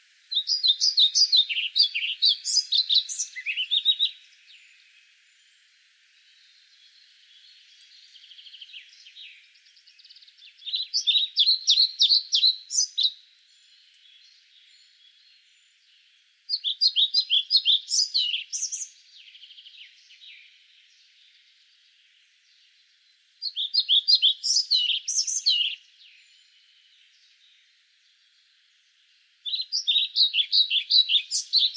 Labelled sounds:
European Pied Flycatcher (Ficedula hypoleuca)
- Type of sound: song